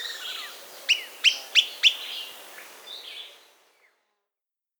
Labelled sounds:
Yellow Tyrannulet (Capsiempis flaveola)
- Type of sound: call
- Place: Mana Dulce, Cundinamarca, Colombia
- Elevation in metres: 380
- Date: 2020-04-12 07:00